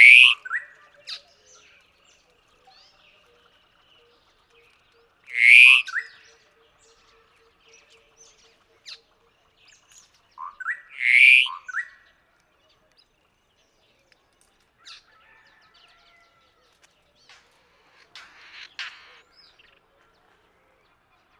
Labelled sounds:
Slate-colored Boubou (Laniarius funebris)